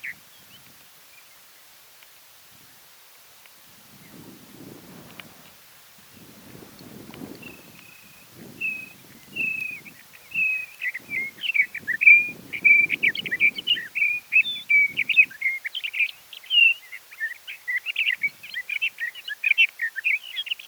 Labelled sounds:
Sage Thrasher (Oreoscoptes montanus)